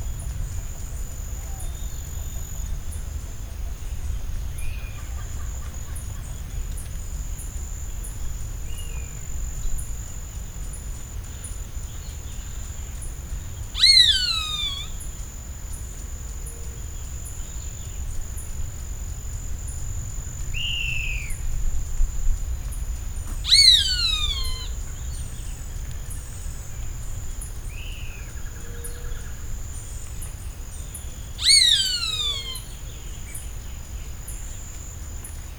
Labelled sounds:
Roadside Hawk (Rupornis magnirostris)
- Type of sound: song